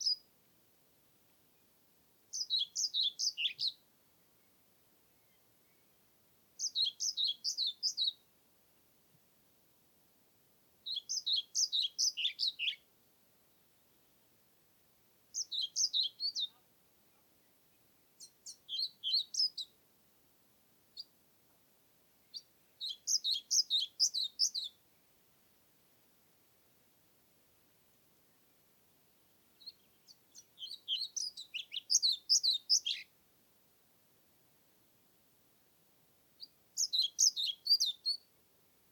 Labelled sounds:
European Pied Flycatcher (Ficedula hypoleuca)
- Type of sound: song